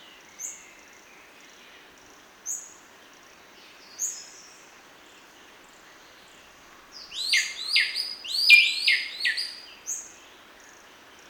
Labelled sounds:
Cinnamon-vented Piha (Lipaugus lanioides)
- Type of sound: song